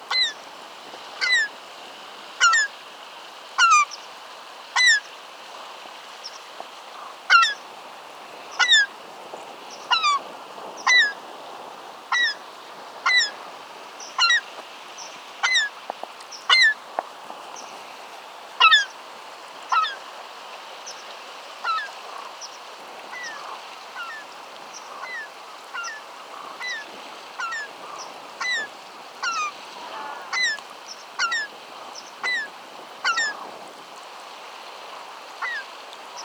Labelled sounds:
Glaucous Gull (Larus hyperboreus)
- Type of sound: alarm call, call, flight call
- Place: Westfjords Region, Iceland
- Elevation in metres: 280
- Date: 2018-07-24 07:30